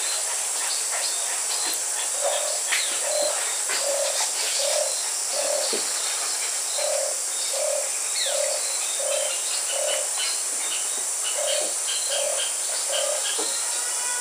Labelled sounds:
Scarlet-crowned Barbet (Capito aurovirens)
- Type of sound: song
- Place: Sani Lodge, Sucumbíos, Ecuador
- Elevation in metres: 240
- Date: 2019-05-19 15:00